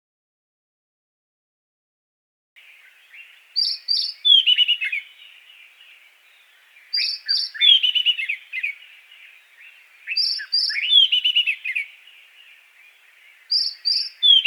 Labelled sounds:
White-browed Scrub Robin (Cercotrichas leucophrys)
- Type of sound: song, Dawn Song
- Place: Kigwambimbi, Iringa District, Tanzania
- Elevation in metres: 1600
- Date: 2023-11-08 05:41